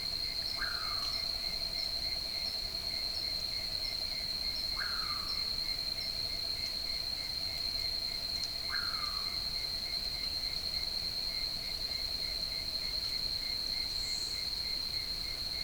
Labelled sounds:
Ocellated Poorwill (Nyctiphrynus ocellatus)
- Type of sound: song